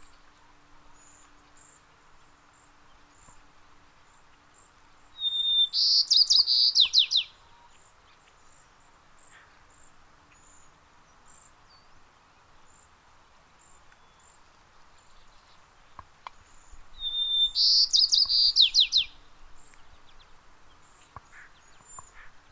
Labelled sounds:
White-crowned Sparrow (Zonotrichia leucophrys)
- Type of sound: song